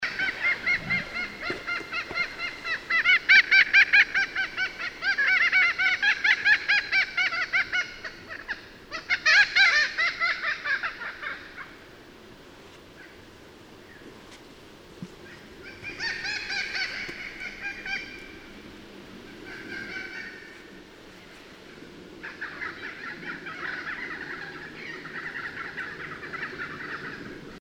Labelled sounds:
Thick-billed Parrot (Rhynchopsitta pachyrhyncha)
- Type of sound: call
- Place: Cerro Cinco Millas, near Madera, Chihuahua, Mexico
- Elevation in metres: 2600
- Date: 2013-08-10 10:07